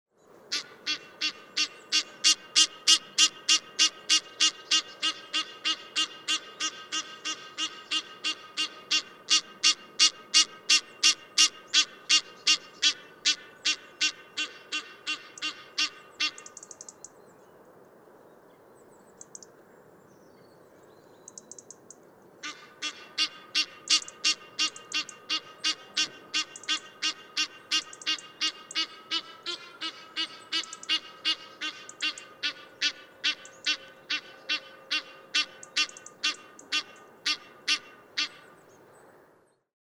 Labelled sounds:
Egyptian Goose (Alopochen aegyptiaca)
- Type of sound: call
- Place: Keerbergen, Vlaams-Brabant, Vlaanderen, Belgium
- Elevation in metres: 20
- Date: 2018-02-07 10:30
- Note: Single bird on the ground